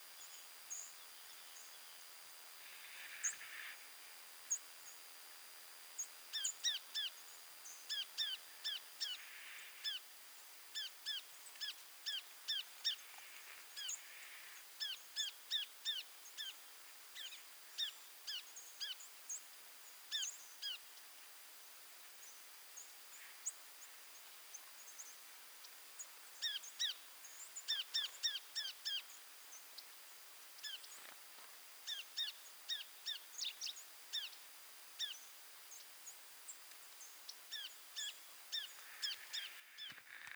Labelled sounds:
Rufous-crowned Sparrow (Aimophila ruficeps)
- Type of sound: call